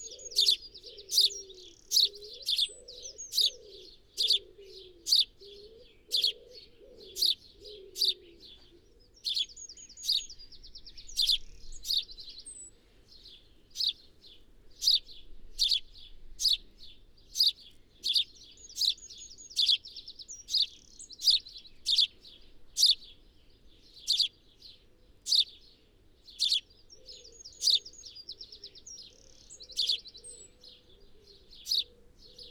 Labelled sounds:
House Sparrow (Passer domesticus)
- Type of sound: song